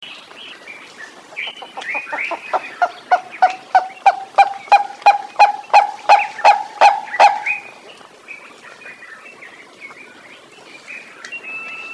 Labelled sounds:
Purple-crested Turaco (Gallirex porphyreolophus)
- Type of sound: song
- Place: Skukuza Camp, Kruger National Park, South Africa
- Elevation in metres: 273
- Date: 2011-10-26 05:30